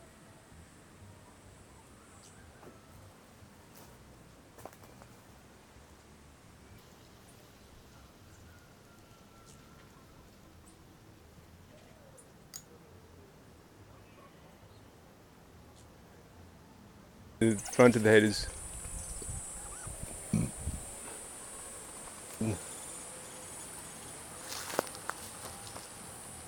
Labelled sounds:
Red-billed Emerald (Chlorostilbon gibsoni)
- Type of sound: trill
- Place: Colosó, Sucre, Colombia
- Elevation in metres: 140
- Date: 2017-02-20 10:50
- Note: Calling from a hedge row of small trees between pastures. Feeding nearby in weedy vegetation. Recording unmodified